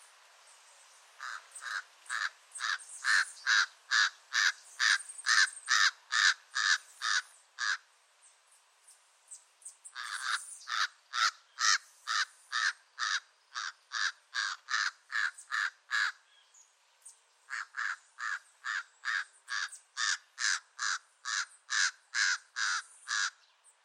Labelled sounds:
Jamaican Crow (Corvus jamaicensis)
- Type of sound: call
- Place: Wiltshire, Saint James Parish, Jamaica
- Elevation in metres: 280
- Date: 2016-03-11 08:30